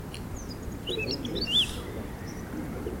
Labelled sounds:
Woodlark (Lullula arborea)
- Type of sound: flight call
- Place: Tessenderlo, Limburg, Vlaanderen, Belgium
- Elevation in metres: 30
- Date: 2017-10-15